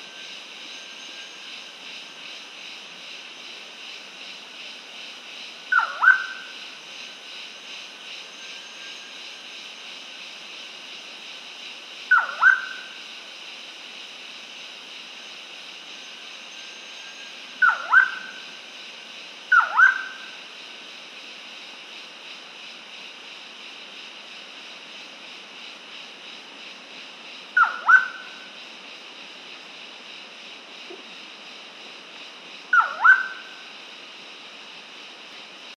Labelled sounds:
Rusty-naped Pitta (Hydrornis oatesi)
- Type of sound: song